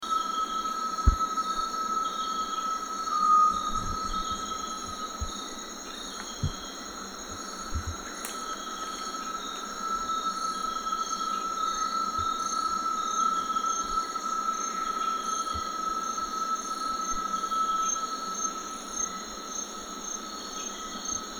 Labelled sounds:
Solitary Tinamou (Tinamus solitarius)
- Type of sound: song
- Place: Estação Veracruz, Porto Seguro, BA, Brazil
- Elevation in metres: 70
- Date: 2012-10-18 18:00
- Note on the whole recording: FNJV 30040 - Casa da Floresta